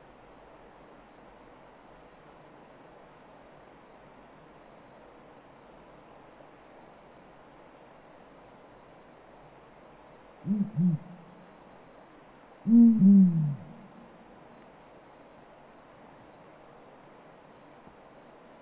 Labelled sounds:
Blakiston's Fish Owl (Bubo blakistoni)
- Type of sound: duet